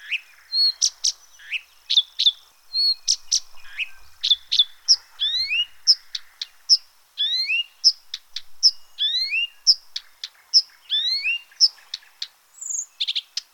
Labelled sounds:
Blyth's Reed Warbler (Acrocephalus dumetorum)